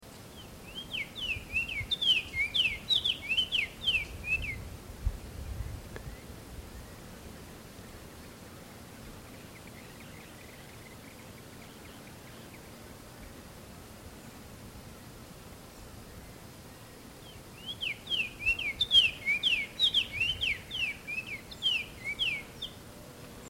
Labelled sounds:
Cinnamon Tanager (Schistochlamys ruficapillus)
- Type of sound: song
- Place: Araripe National Forest, Crato, Ceará State, Brazil
- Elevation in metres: 960
- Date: 2005-10-16 7:10